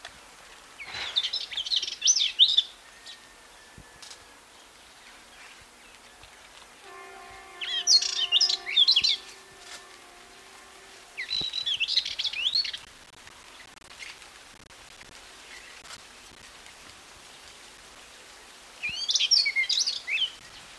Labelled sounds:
Spectacled Warbler (Curruca conspicillata)
- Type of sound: song
- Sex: male
- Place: Fajã de Cima, Ribeira Brava, Cape Verde
- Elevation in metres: 480
- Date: 2022-04-21 13:30